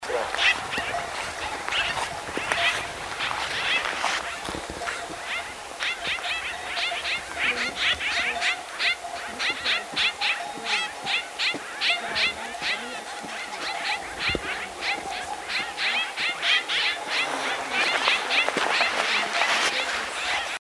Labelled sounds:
White-winged Grosbeak (Mycerobas carnipes)
- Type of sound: call
- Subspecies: carnipes
- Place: Chele La, Haa, Bhutan
- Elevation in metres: 3800
- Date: 2012-11-04 09:30
- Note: Several birds in open pine forest